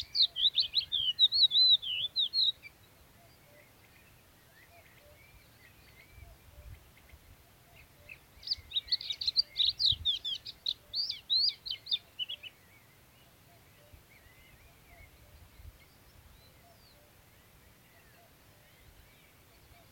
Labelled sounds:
Crested Lark (Galerida cristata)
- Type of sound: song